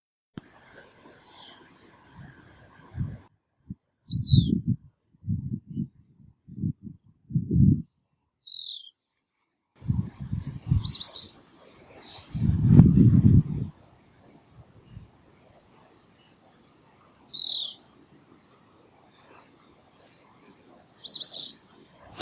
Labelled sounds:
Caribbean Elaenia (Elaenia martinica)
- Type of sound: song
- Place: Spring Gardens Resort, St Vincent & Grenadines
- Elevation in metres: 20
- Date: 2018-05-26 07:30